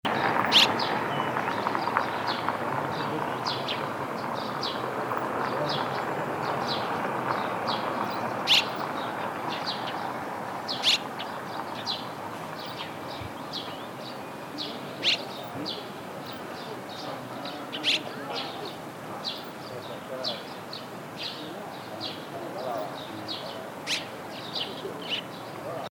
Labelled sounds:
Red-rumped Swallow (Cecropis daurica)
- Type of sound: call
- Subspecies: daurica
- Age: juvenile
- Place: Changqing Town, Shaanxi, China
- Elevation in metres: 1100
- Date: 2012-06-24 11:00